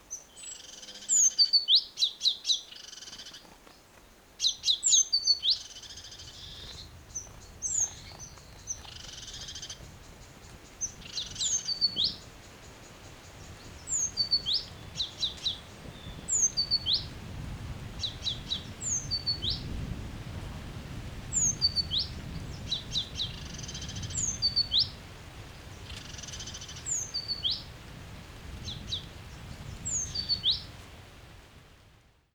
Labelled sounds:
Great Tit (Parus major)
- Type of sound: call